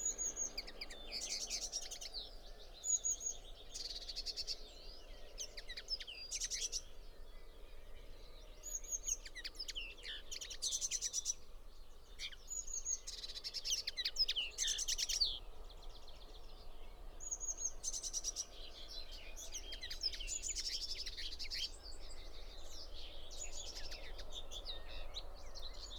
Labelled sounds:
Common Linnet (Linaria cannabina)
- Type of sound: song